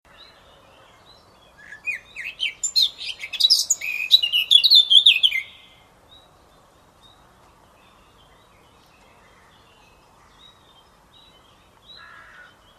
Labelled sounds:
Eurasian Blackcap (Sylvia atricapilla)
- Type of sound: song
- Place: Handschuhsheimer Feld, (near Heidelberg), Baden-Württemberg, Germany
- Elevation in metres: 110
- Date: 2019-07-07 06:24